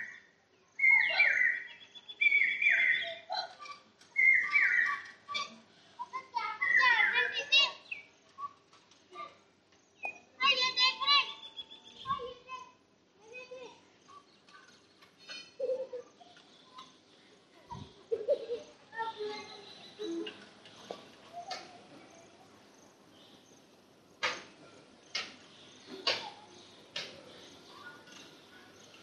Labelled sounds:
Common Hawk-Cuckoo (Hierococcyx varius)